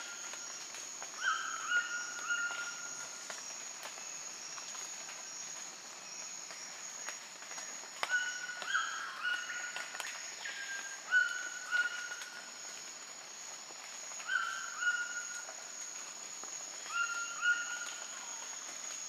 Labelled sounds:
White-throated Toucan (Ramphastos tucanus)
- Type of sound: song